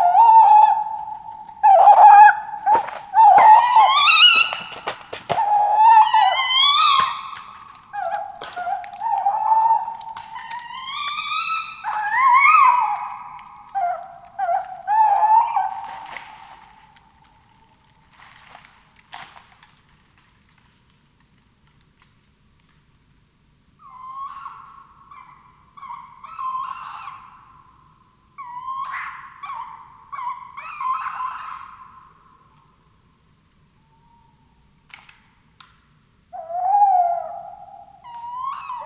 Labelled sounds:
Tawny Owl (Strix aluco)
- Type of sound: call